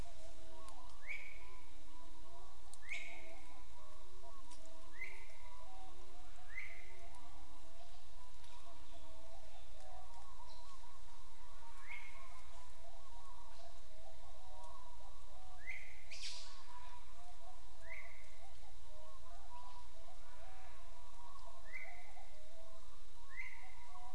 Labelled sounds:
Blue-faced Honeyeater (Entomyzon cyanotis)
- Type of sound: call
- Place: NBF08, Kakadu, West Arnhem Shire, Northern Territory, Australia
- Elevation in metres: 40
- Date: 2018-04-17 6:50
- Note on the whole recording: Persistent notes